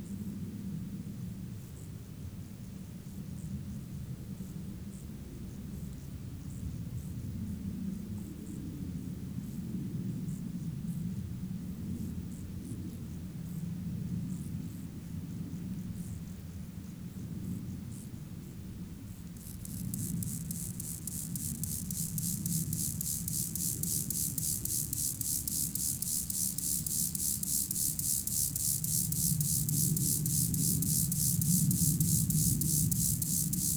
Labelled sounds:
Chorthippus mollis
- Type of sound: calling song